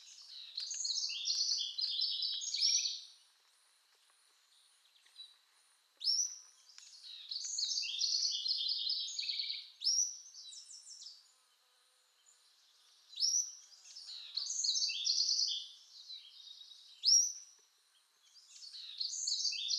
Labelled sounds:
Cordilleran Flycatcher (Empidonax occidentalis)
- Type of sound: call